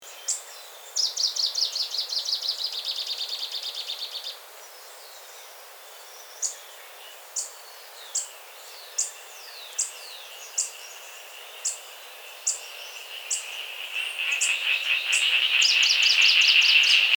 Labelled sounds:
Moustached Brushfinch (Atlapetes albofrenatus)
- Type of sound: song
- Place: RNA Hormiguero de Torcoroma, Ocaña, Norte de Santander, Colombia
- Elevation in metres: 1600
- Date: 2008-08-03 06:10